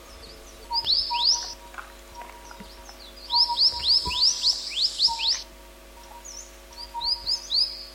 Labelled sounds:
Scarlet Minivet (Pericrocotus speciosus)
- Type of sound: call
- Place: Nam Kading, Laos
- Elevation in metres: 500
- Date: 2015-02-02 08:30